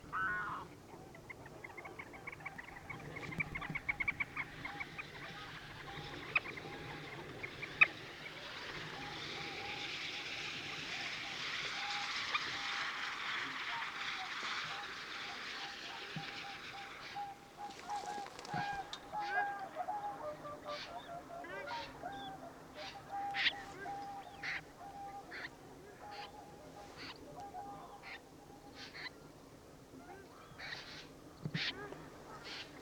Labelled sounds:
Pallas's Sandgrouse (Syrrhaptes paradoxus)
- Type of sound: flight call
- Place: Zavkhan, Uvs, Mongolia
- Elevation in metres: 1100
- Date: 2022-09-06 07:30